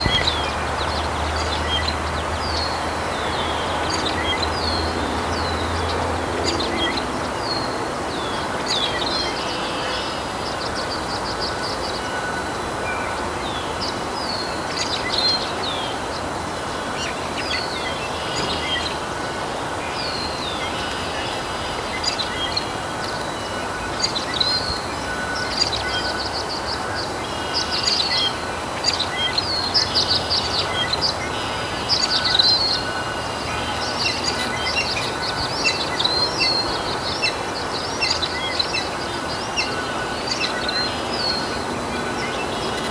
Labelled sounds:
Rusty Blackbird (Euphagus carolinus)
- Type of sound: song
- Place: Ernest Oros Nature Preserve, Avenel, New Jersey, United States
- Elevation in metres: 0
- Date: 2020-04-21 07:00
- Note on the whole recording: Fresh water marsh